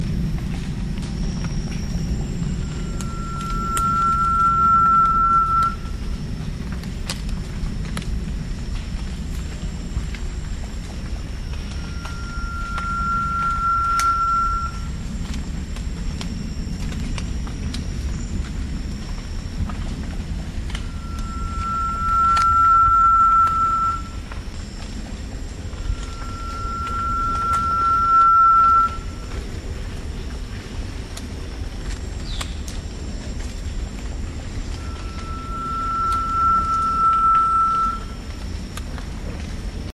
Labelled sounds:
Rail-babbler (Eupetes macrocerus)
- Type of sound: song
- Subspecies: macrocerus
- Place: Panti Bird Sanctuary, Johor, Malaysia
- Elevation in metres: 15
- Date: 2010-11-14